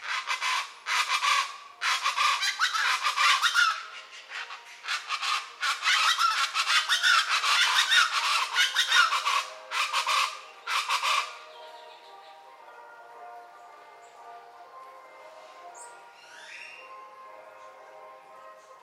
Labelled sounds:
Plain Chachalaca (Ortalis vetula)
- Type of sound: song